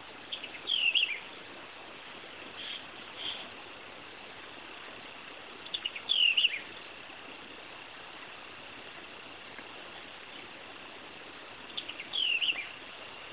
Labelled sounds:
White-eyed Vireo (Vireo griseus)
- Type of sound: song